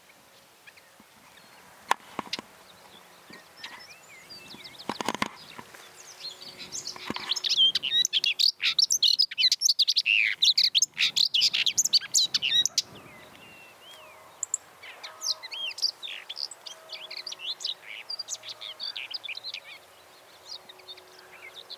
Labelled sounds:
Common Whitethroat (Curruca communis)